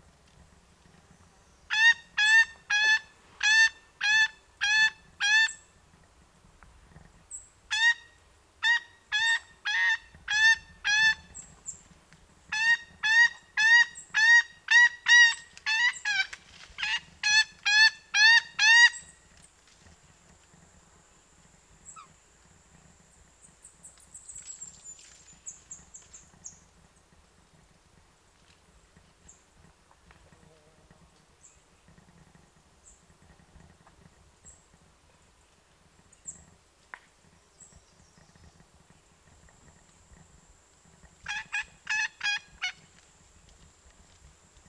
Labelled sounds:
Plate-billed Mountain Toucan (Andigena laminirostris)
- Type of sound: call